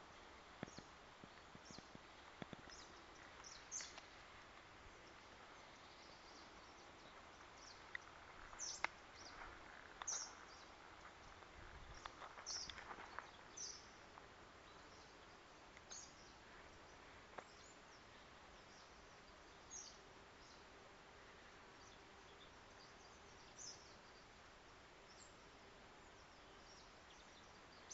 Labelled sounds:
Greenish Warbler (Phylloscopus trochiloides)
- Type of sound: call